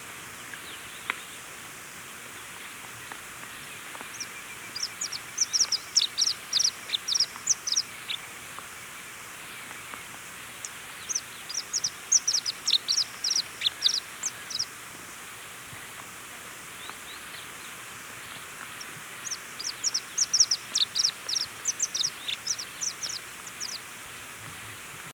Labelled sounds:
Glossy Flowerpiercer (Diglossa lafresnayii)
- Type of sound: song